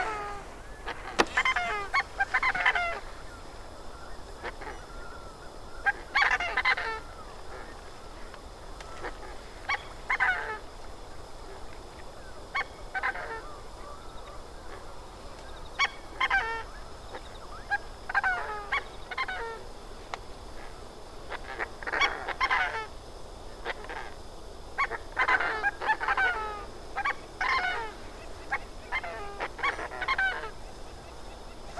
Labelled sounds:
Coscoroba Swan (Coscoroba coscoroba)
- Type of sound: call